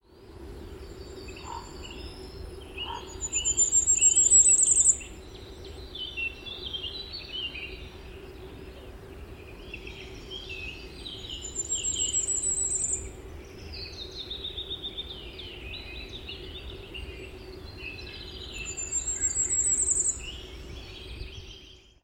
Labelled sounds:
Common Firecrest (Regulus ignicapilla)
- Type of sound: song
- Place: Berlin, Berlin, Germany
- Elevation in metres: 70
- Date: 2012-04-20 00:00